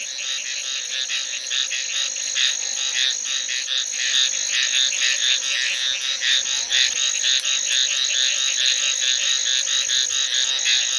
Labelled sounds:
Middle American Snouted Treefrog (Scinax staufferi)
- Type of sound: advertisement call
- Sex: male
- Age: adult
- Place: Xmejía, Hopelchén Municipality, Campeche, Mexico
- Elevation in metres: 130
- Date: 2017-06-27 21:58